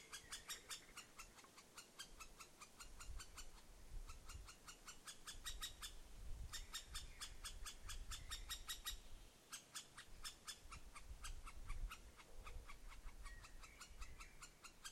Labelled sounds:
Middle Spotted Woodpecker (Dendrocoptes medius)
- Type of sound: call